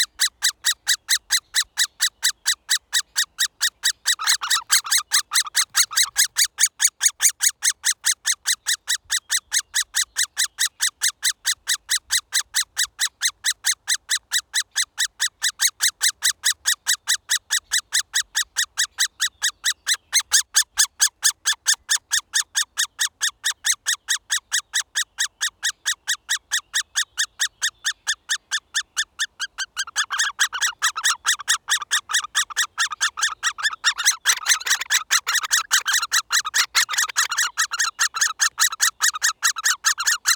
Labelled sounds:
Great Spotted Woodpecker (Dendrocopos major)
- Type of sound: begging call